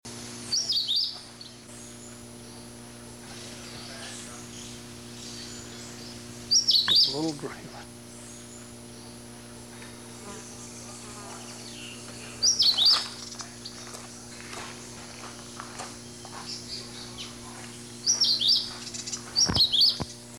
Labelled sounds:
Lesser Greenlet (Pachysylvia decurtata)
- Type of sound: song
- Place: Summit Gardens, Panama
- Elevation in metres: 100
- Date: 2002-08-03